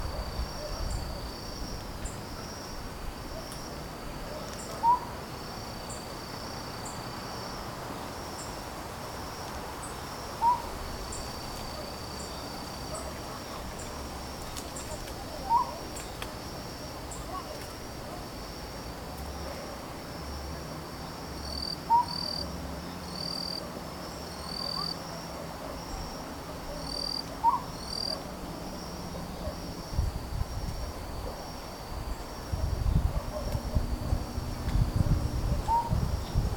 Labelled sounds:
Blue-throated Motmot (Aspatha gularis)
- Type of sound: call
- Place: Reserva Natural Privada Chajbaoc, Alta Verapaz, Guatemala
- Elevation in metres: 1300
- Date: 2017-04-15 05:00